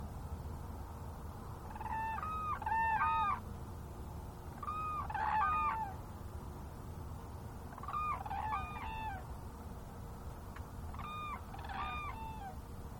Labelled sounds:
Common Crane (Grus grus)
- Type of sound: call, flight call
- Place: Region Hannover (near Uetze), Niedersachsen, Germany
- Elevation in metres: 50
- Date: 2021-08-24 07:15
- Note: Tascam DR-05X –DayMiG recording - not modified